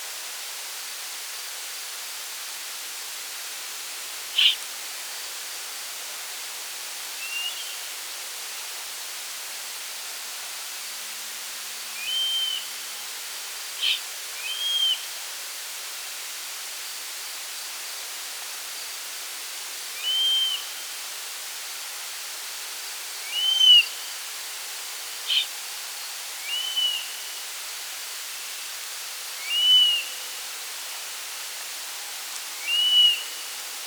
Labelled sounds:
Eurasian Stone-curlew (Burhinus oedicnemus)